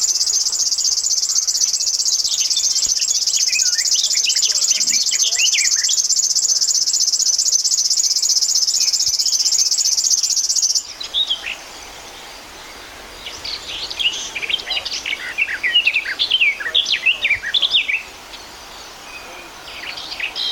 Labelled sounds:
River Warbler (Locustella fluviatilis)
- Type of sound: song